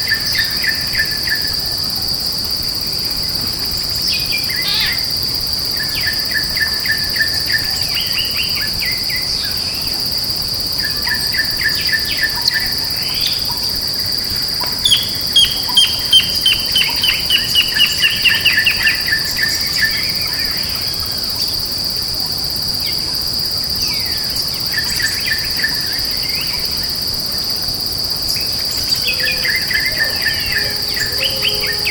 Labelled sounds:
Blue-grey Saltator (Saltator coerulescens)